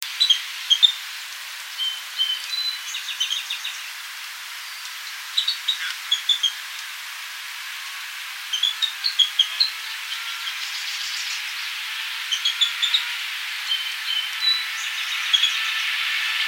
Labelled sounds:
Virginia Rail (Rallus limicola)
- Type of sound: call
- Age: adult
- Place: Vanport Wetlands, North Porthland, Multnomah County, Oregon, United States
- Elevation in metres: 0
- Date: 2019-06-02 09:36